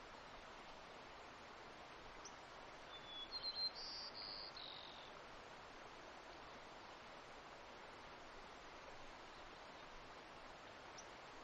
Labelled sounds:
White-crowned Sparrow (Zonotrichia leucophrys)
- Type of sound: song